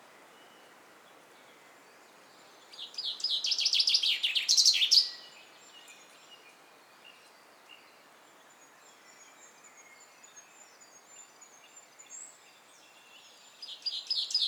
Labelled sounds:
Common Chaffinch (Fringilla coelebs)